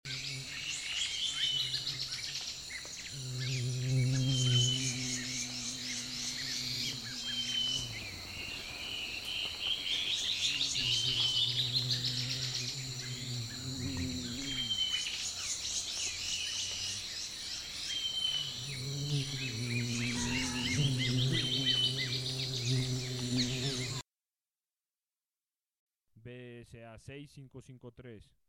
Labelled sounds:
Cinereous Antshrike (Thamnomanes caesius)
- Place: PNN Chiribiquete, cunaré- Amú, Colombia
- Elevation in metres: 350
- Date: 2001-01-02